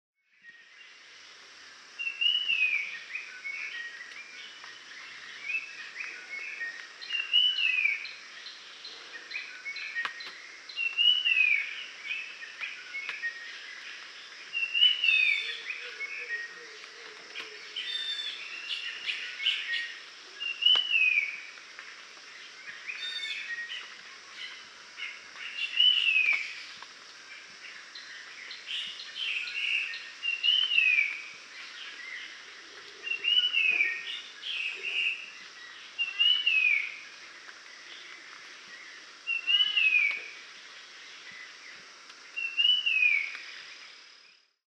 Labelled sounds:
Brown-capped Babbler (Pellorneum fuscocapillus)